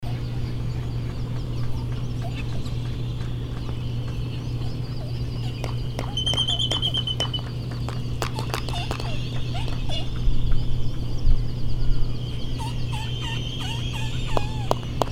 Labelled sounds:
Laysan Albatross (Phoebastria immutabilis)
- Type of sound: begging call, call, song, bill clappering
- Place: Sand Island Midway Atoll, United States
- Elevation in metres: 10
- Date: 2012-03-12 11:45